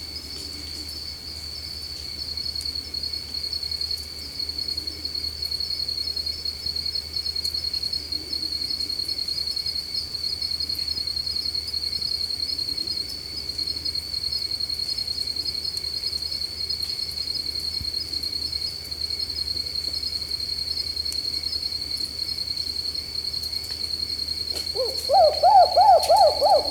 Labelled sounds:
Mottled Owl (Strix virgata)